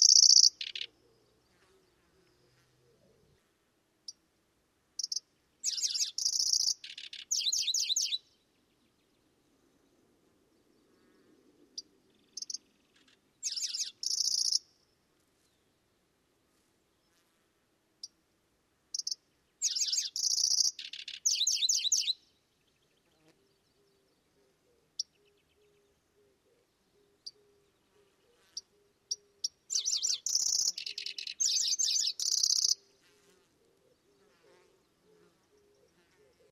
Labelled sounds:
Pallas's Grasshopper Warbler (Helopsaltes certhiola)
- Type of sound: song